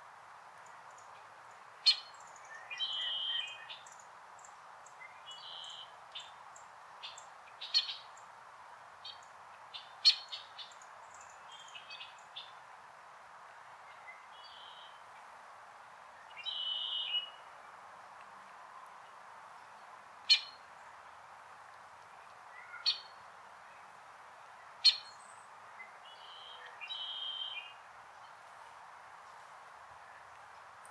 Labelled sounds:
Virginia Rail (Rallus limicola)
- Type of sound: call
- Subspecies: limicola
- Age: adult
- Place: Swan Lake, Victoria, Vancouver Island, BC, Canada
- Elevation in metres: 10
- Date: 2021-02-07 16:30
- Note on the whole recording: Vocalizations from single individual with eight calls at 7, 20, 37, 43, 45, 55, 58, and 60 seconds on recording. Instructive to hear the calls in the midst of typical background calls from Red-winged Blackbirds and Mallard ducks in near reedbeds and ponds